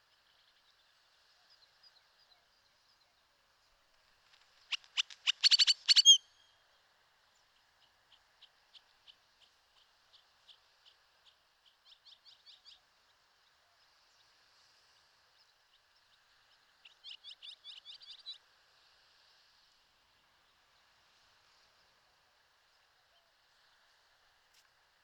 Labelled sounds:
Great-tailed Grackle (Quiscalus mexicanus)